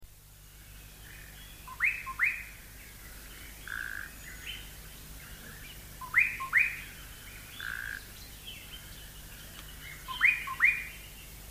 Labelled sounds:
Fülleborn's Boubou (Laniarius fuelleborni)
- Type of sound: call
- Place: Ndundulu, Udzungwa Mts, Iringa Region, Tanzania
- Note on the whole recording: Call note type2 three notes, repeated twice